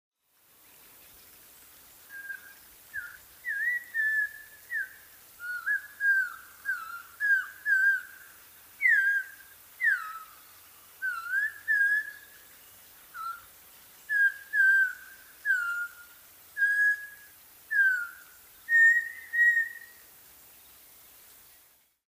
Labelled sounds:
Audubon's Oriole (Icterus graduacauda)
- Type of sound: song
- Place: Salineno, Starr Co., TX, United States
- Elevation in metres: 60
- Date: 2016-12-22 09:52